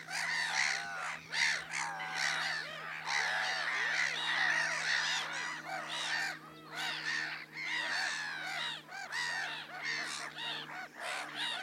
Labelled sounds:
Black-headed Gull (Chroicocephalus ridibundus)
- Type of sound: call